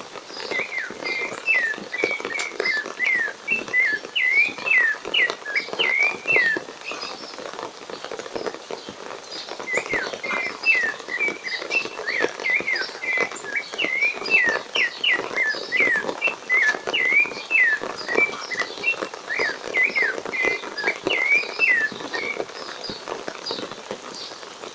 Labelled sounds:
Rufous-bellied Thrush (Turdus rufiventris)
- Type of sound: song